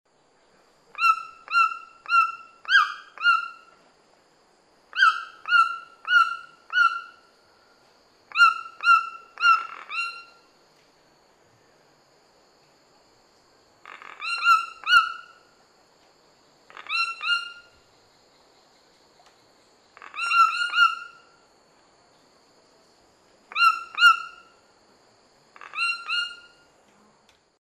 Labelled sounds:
White-throated Toucan (Ramphastos tucanus)
- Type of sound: duet, calls (bill claps?)
- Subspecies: cuvieri
- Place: Napo: Archidona, Ecuador
- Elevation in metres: 600